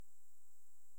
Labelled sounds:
Dark Bush-cricket (Pholidoptera griseoaptera)
- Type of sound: calling song
- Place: Vaals, Vijlen, Groenenweg, Netherlands
- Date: 2017-09-17 06:00